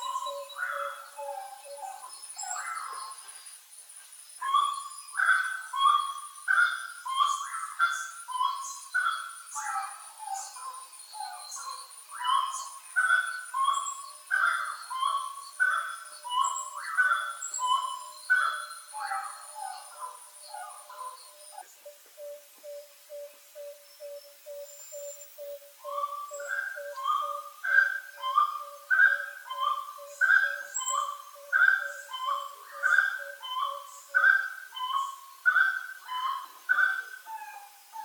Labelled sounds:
Grey-cowled Wood Rail (Aramides cajaneus)
- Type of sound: song